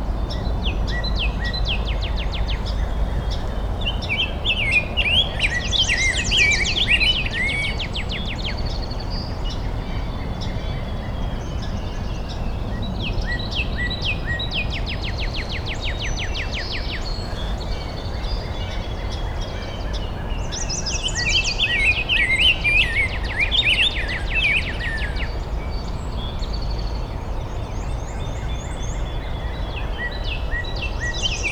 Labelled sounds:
Rose-breasted Grosbeak (Pheucticus ludovicianus)
- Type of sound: song